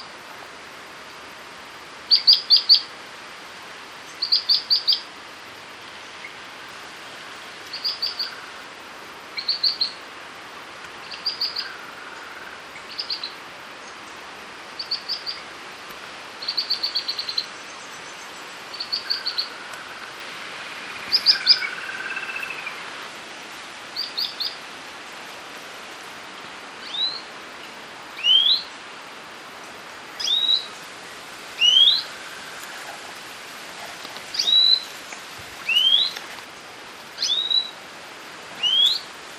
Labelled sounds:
Ochre-cheeked Spinetail (Synallaxis scutata)